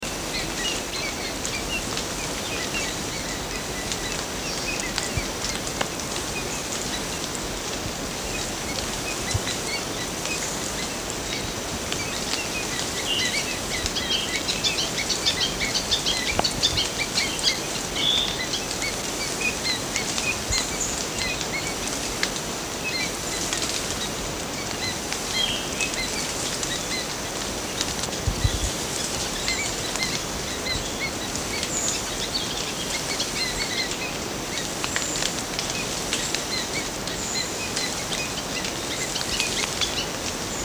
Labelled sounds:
Bare-eyed White-eye (Zosterops superciliosus)
- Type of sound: call
- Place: Lavungu, Rennell Island, Solomon Islands
- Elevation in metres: 80